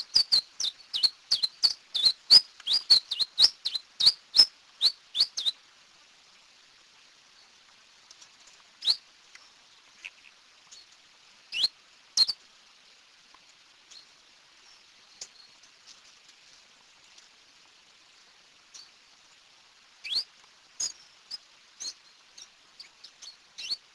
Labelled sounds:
Common Chiffchaff (Phylloscopus collybita)